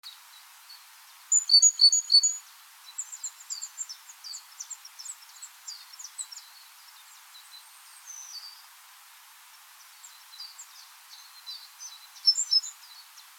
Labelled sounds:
Great Tit (Parus major)
- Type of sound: alarm call
- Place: augsburg-siebentischwald-ehem. behringer hof, Germany
- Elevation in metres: 500
- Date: 2017-03-29 10:00
- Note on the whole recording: in mixed forest ...sound was trapped -habi: WESTatBUAbush